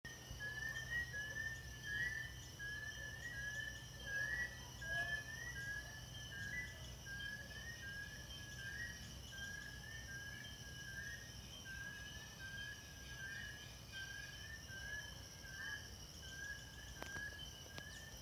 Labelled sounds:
Uniform Crake (Amaurolimnas concolor)
- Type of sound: song
- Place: Cananéia, Cananéia, São Paulo, Brazil
- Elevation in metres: 10
- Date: 2020-08-14 18:04
- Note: Birds singing at dausk in between the forest